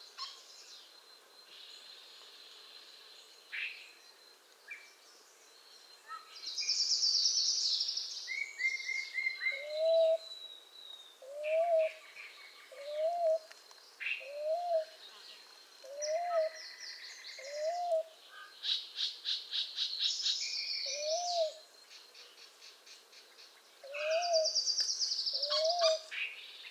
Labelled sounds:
Common Ground Dove (Columbina passerina)
- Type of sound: song